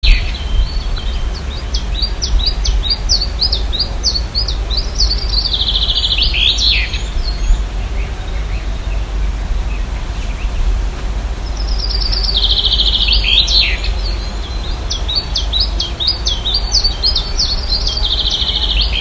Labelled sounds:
Common Chiffchaff (Phylloscopus collybita)
- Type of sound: song
- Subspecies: tristis
- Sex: male
- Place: Jönköping Municipality, Jönköpings län, Sweden
- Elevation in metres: 220
- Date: 2023-05-30 09:50